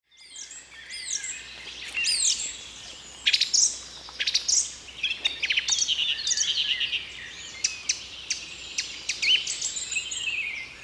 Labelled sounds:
Song Thrush (Turdus philomelos)
- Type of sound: song
- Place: Naturpark Stromberg-Heuchelberg, Baden-Württemberg, Germany
- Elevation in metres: 300
- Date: 2015-05-04